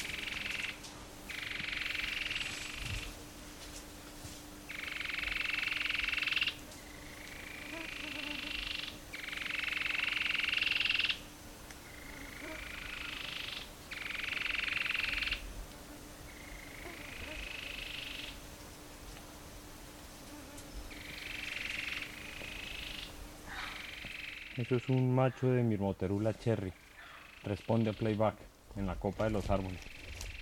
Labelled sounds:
Cherrie's Antwren (Myrmotherula cherriei)